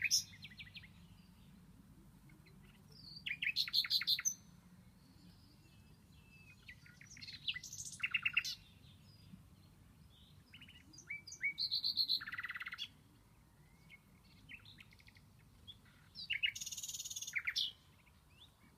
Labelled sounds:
Common Nightingale (Luscinia megarhynchos)
- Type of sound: song